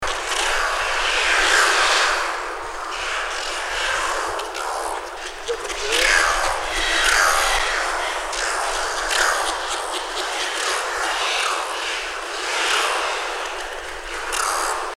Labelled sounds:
Oilbird (Steatornis caripensis)
- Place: Sección Capital Gran Sabana, La Gran Sabana, Bolívar, Venezuela
- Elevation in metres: 2600
- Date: 2017-02-05 15:30